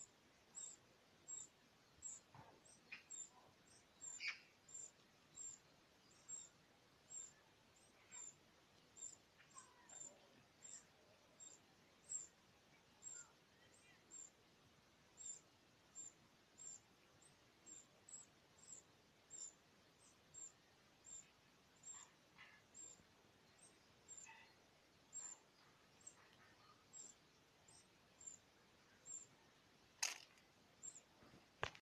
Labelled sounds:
Eurasian Wren (Troglodytes troglodytes)
- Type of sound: Juveniles